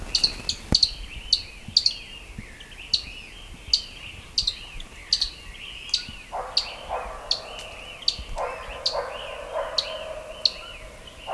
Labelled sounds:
White-throated Treerunner (Pygarrhichas albogularis)
- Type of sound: call
- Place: Olmue, Marga Marga, Valparaíso, Chile
- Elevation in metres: 440
- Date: 2023-01-04 07:00